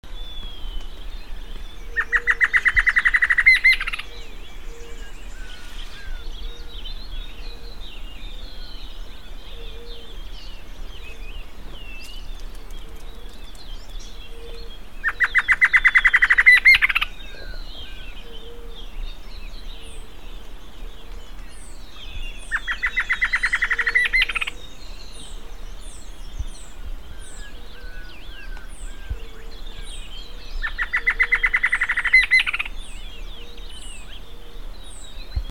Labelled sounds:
Chapman's Antshrike (Thamnophilus zarumae)
- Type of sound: song
- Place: Quebrada Shambo, Zona Reservada Laquipampa, Ferrenafe, Lambayeque, Peru
- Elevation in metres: 1400
- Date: 2006-02-18 9:09